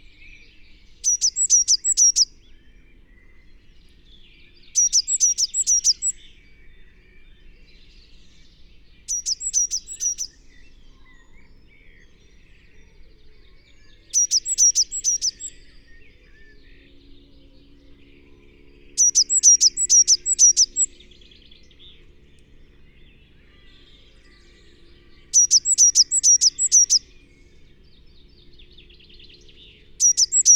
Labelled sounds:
Eurasian Blue Tit (Cyanistes caeruleus)
- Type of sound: call